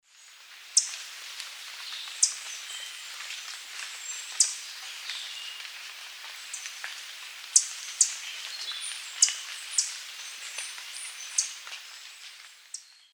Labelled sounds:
Slate-throated Whitestart (Myioborus miniatus)
- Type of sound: call, foraging calls
- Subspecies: ballux
- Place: Napo: 'Cabañas San Isidro', 1-2 km SW Cosanga, Ecuador
- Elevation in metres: 2000